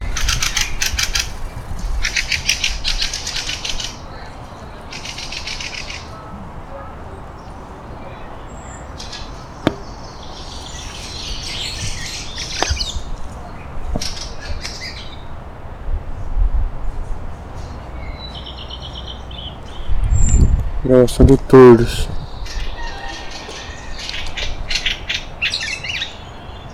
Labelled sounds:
Fieldfare (Turdus pilaris)
- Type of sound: call
- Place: Gothenburg, Göteborg, Västra Götalands län, Sweden
- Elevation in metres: 50
- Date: 2017-06-02 10:00